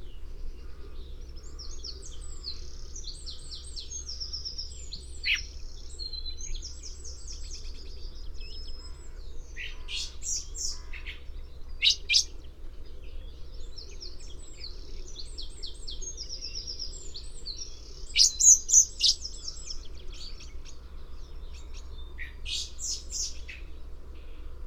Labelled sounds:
Common Blackbird (Turdus merula)
- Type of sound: call